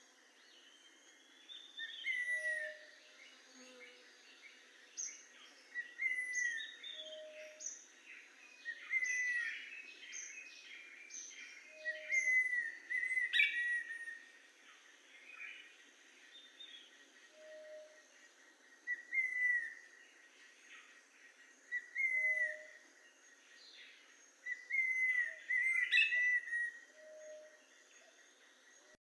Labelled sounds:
Cinnamon Attila (Attila cinnamomeus)
- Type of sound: song